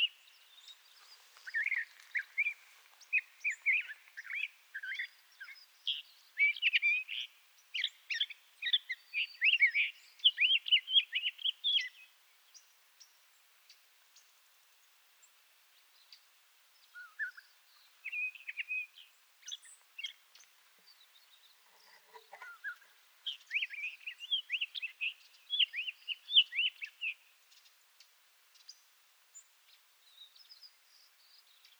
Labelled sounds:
Crissal Thrasher (Toxostoma crissale)
- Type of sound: song